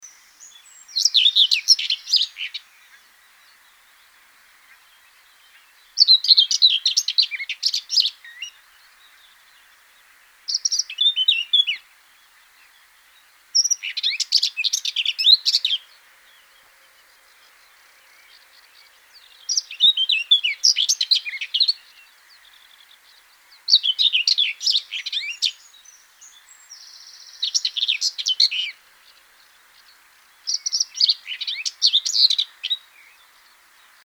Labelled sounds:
Common Whitethroat (Curruca communis)
- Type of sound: song
- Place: De Blankaart, Diksmuide, West-Vlaanderen, Belgium
- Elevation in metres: 0
- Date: 2019-04-29